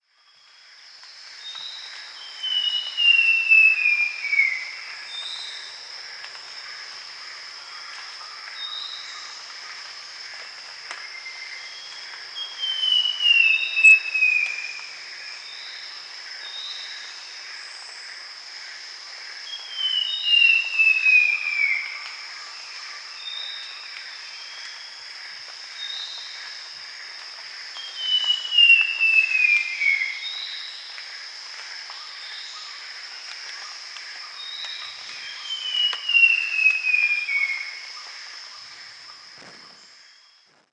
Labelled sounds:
Moustached Babbler (Malacopteron magnirostre)
- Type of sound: song
- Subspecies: magnirostre
- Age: adult
- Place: Endau Rompin National Park, Malaysia
- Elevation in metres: 80
- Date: 2018-06-24 07:30